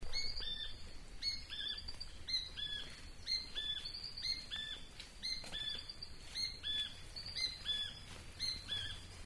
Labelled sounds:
Stripe-breasted Spinetail (Synallaxis cinnamomea)
- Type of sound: song
- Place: Laguna de Pedro Palo, Cundinamarca, Colombia
- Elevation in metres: 2000
- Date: 2012-02-06 11:00